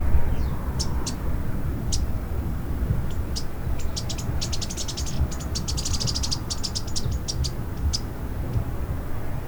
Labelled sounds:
Black-crested Warbler (Myiothlypis nigrocristata)
- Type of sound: alarm call
- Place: Reserva Natural Parque Jaime Duque, Colombia
- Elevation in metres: 2600
- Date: 2019-03-17 07:30